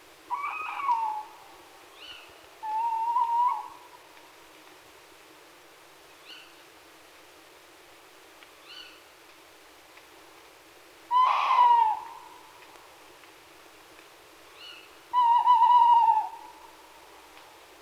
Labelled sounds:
Tawny Owl (Strix aluco)